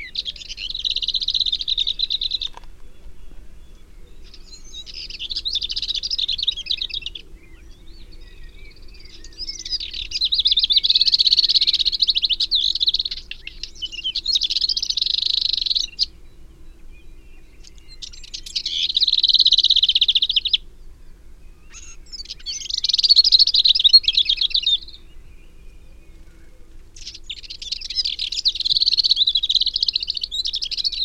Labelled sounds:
Marmora's Warbler (Curruca sarda)